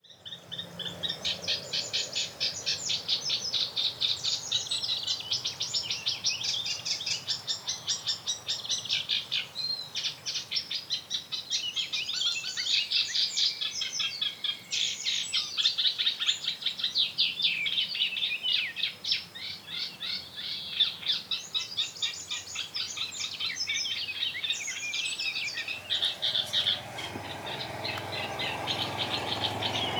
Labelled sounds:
Eurasian Reed Warbler (Acrocephalus scirpaceus)
- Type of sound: song
- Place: Ribeira da Assêca - Ponte São Domingos, Tavira, Faro, Portugal
- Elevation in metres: 10
- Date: 2022-05-08 08:48